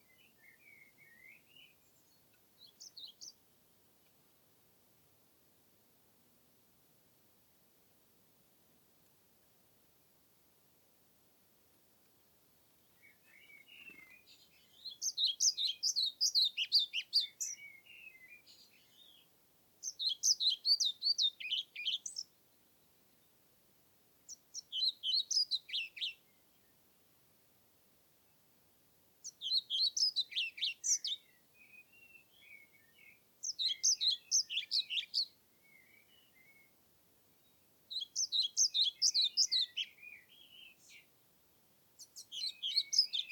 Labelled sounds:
European Pied Flycatcher (Ficedula hypoleuca)
- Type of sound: song